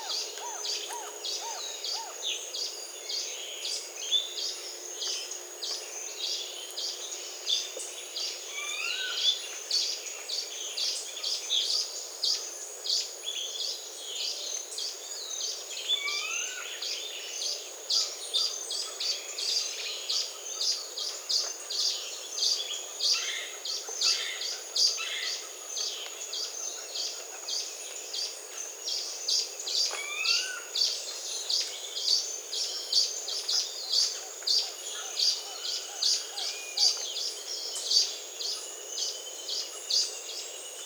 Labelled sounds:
Long-billed Hermit (Phaethornis longirostris)
- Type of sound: song